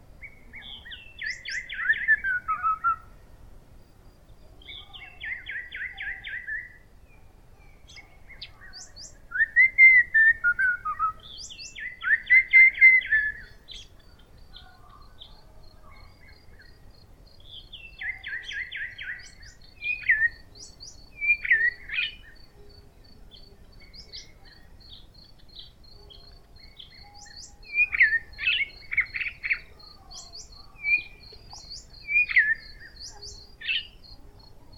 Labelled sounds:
Rüppell's Robin-Chat (Cossypha semirufa)
- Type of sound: song
- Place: Aberdares Country Club, Nyeri County, Kenya
- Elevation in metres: 2000
- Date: 2017-09-20 18:30